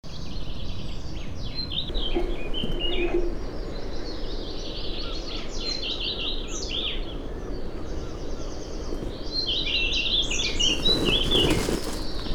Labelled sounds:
Common Redstart (Phoenicurus phoenicurus)
- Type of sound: song
- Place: Oude Kooi, Vlieland, Netherlands
- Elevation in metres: 0
- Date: 2011-05-04 10:38
- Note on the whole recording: will annotate later. same individual as XC77382